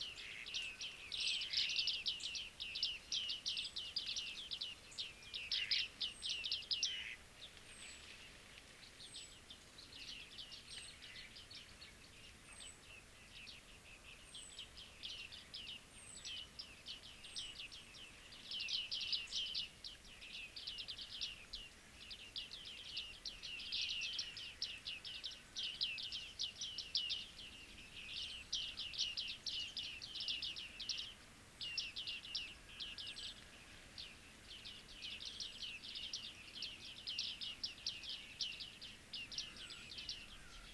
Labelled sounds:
Bearded Reedling (Panurus biarmicus)
- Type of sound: call